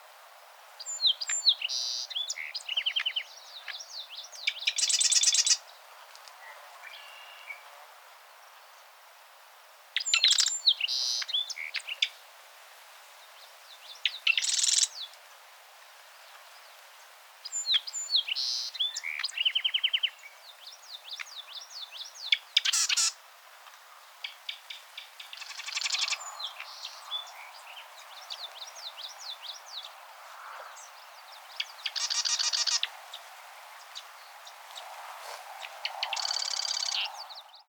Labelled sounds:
Marsh Wren (Cistothorus palustris)
- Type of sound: song